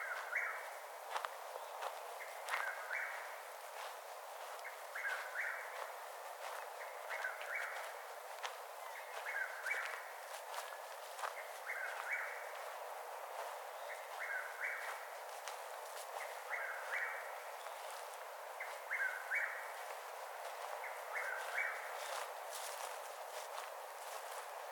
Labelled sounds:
Chuck-will's-widow (Antrostomus carolinensis)
- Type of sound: song